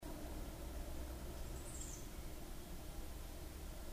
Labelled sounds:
Common Bush Tanager (Chlorospingus flavopectus)
- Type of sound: song
- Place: Cerro del Huitepec, San Cristobal de las Casas, Chiapas, Mexico
- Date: 2010-01-22